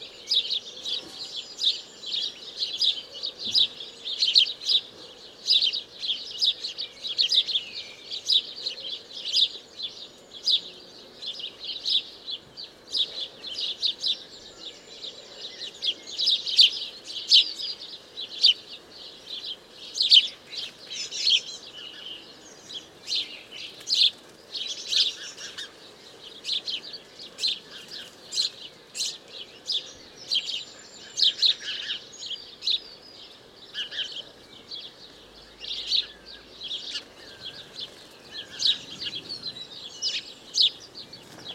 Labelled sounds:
House Sparrow (Passer domesticus)
- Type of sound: call